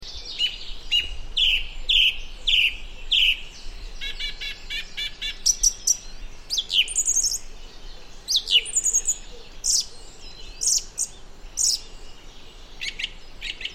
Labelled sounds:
Song Thrush (Turdus philomelos)
- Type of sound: song
- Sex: male
- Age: adult
- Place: Sisalde, Ames, A Coruña, Galicia, Spain
- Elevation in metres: 30
- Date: 2021-02-15 08:30
- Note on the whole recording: This song is part of a collection of 4 songs recorded in a 600-meter long transect walk on 02/15/21 between 8 am and 8.45 am. Each male was between 150 and 250 meters away from the next. The other songs are: XC621799, XC621801, XC621800